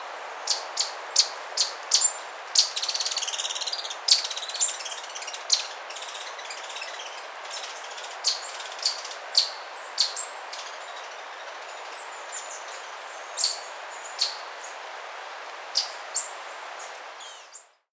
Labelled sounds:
Streaked Tuftedcheek (Pseudocolaptes boissonneautii)
- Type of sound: call, song
- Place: Ibague, Tolima, Corregimiento de Juntas, Reserva Forestal El Palmar, Colombia
- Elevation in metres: 2600
- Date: 2020-08-18 10:30
- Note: foraging with a mixed flock